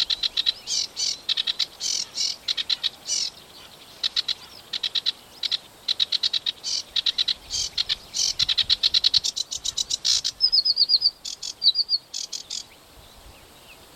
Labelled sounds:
Sedge Warbler (Acrocephalus schoenobaenus)
- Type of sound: song